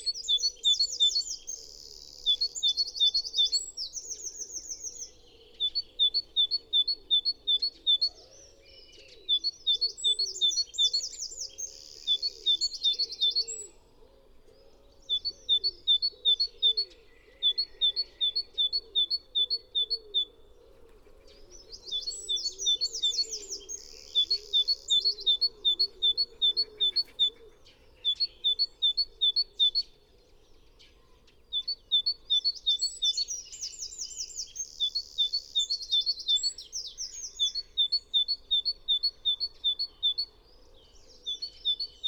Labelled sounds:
Great Tit (Parus major)
- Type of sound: song